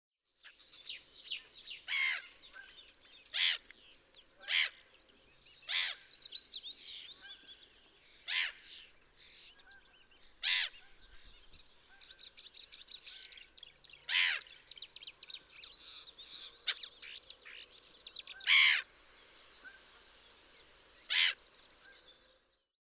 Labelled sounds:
Black-headed Gull (Chroicocephalus ridibundus)
- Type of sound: call
- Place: Werkendam, Land van Altena, Noord-Brabant, Netherlands
- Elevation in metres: 0
- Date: 2020-05-30 07:30